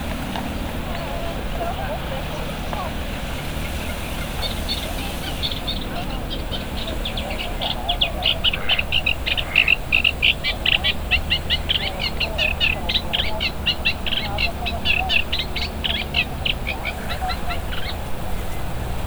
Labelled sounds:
Eurasian Reed Warbler (Acrocephalus scirpaceus)
- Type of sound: song